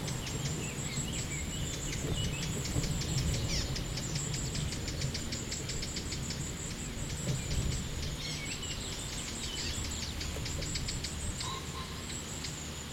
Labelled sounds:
Long-tailed Tit (Aegithalos caudatus)